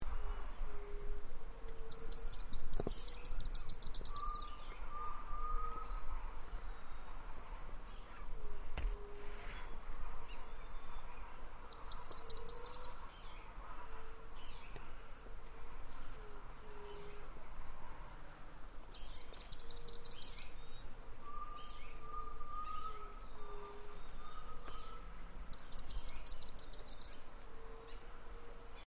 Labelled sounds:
White-bellied Tyrannulet (Serpophaga munda)
- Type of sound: song
- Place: Pantanal Wildlife Center, MT, Brazil
- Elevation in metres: 110
- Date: 2011-09-03 07:56
- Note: Habitat is tropical deciduous woodland